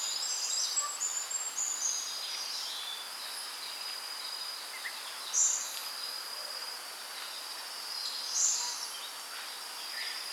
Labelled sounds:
Brown-winged Starling (Aplonis grandis)
- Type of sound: call